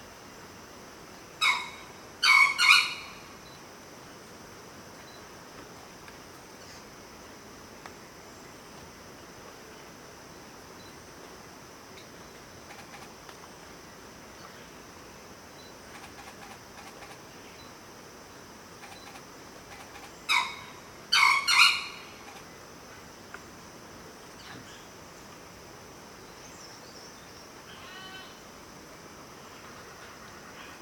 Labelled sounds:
Sri Lanka Junglefowl (Gallus lafayettii)
- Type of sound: call